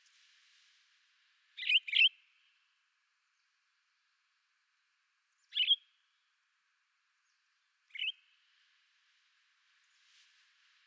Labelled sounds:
Pine Grosbeak (Pinicola enucleator)
- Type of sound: call